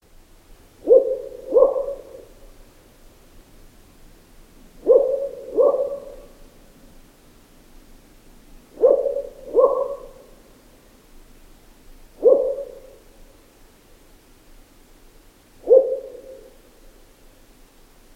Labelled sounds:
Ural Owl (Strix uralensis)
- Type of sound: call
- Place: Muurame, Central Finland, Finland
- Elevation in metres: 160
- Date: 2010-04-09 07:00